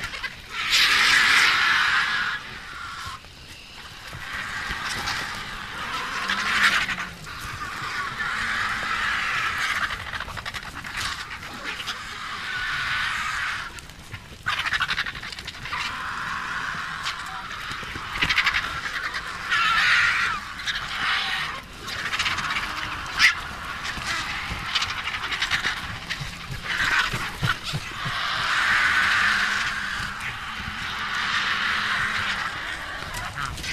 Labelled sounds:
Griffon Vulture (Gyps fulvus)
- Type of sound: call